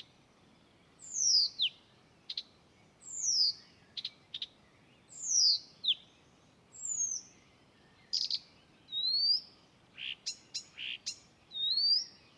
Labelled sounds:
Blyth's Reed Warbler (Acrocephalus dumetorum)
- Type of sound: song